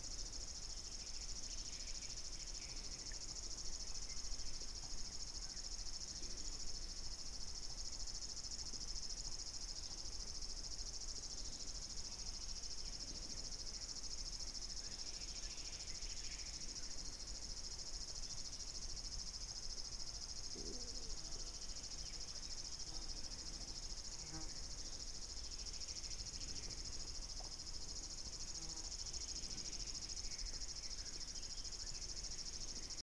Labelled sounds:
River Warbler (Locustella fluviatilis)
- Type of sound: Song